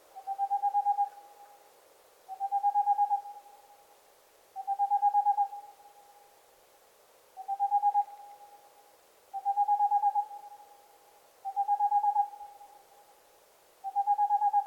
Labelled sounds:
Boreal Owl (Aegolius funereus)
- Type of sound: song